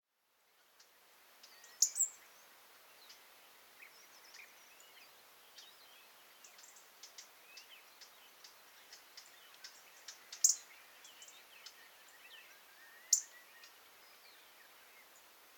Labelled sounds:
European Robin (Erithacus rubecula)
- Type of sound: call
- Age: adult
- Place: Valle del Guadiato (near Villaviciosa de Córdoba), Córdoba, Andalucía, Spain
- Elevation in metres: 320
- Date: 2023-11-21
- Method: in the hand